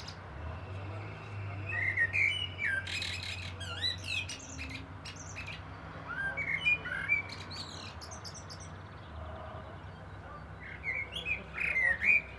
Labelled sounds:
Common Blackbird (Turdus merula)
- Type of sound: song